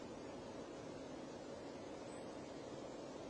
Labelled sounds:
European Robin (Erithacus rubecula)
- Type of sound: flight call
- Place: Lekkerkerk, Nederlek, Zuid-Holland, Netherlands
- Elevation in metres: -2
- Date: 2019-09-20 04:24